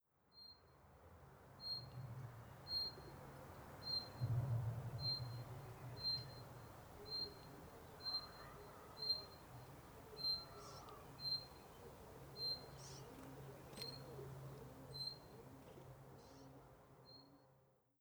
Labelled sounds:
Common Redstart (Phoenicurus phoenicurus)
- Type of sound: call, "heet"
- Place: Villa Mattoni, TE, Italy
- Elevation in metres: 260
- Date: 2021-05-20 19:30